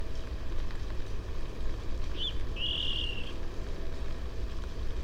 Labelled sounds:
Water Rail (Rallus aquaticus)
- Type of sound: nocturnal flight call
- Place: Leno, Provincia di Brescia, Lombardia, Italy
- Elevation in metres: 70
- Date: 2024-04-24 02:00